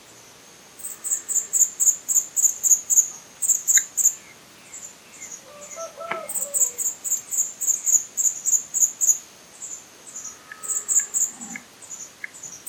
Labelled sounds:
Glittering-throated Emerald (Chionomesa fimbriata)
- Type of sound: call, duet, song
- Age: adult
- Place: Santa Rita do Novo Destino, Goiás, Chácara Jayrson, Brazil
- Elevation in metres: 500
- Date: 2022-04-29 6:07